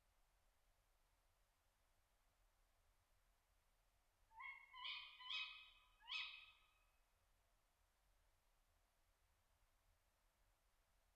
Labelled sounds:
Tawny Owl (Strix aluco)
- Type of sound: call